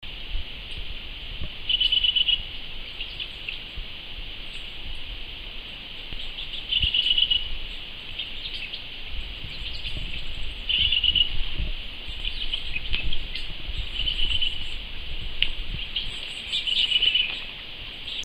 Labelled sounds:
Green-chinned Euphonia (Euphonia chalybea)
- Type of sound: call
- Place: Foz Rio Monte Alegre, Chapecó, Santa Catarina, Brazil
- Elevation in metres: 500
- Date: 2010-04-15 15:05